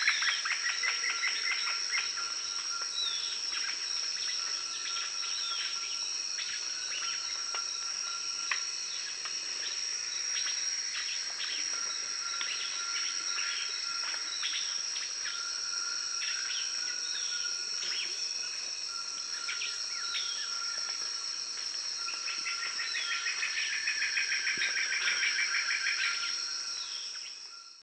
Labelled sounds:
Hoffmanns's Woodcreeper (Dendrocolaptes hoffmannsi)
- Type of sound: song